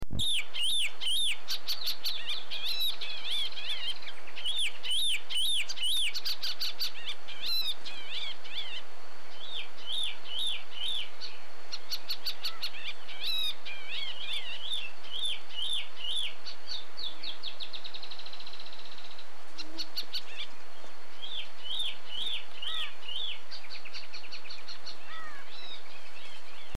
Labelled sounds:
Grey-eyed Greenlet (Hylophilus amaurocephalus)
- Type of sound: song
- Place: Parque Natural do Caraça, MG, Brazil
- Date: 2007-01-22 6:01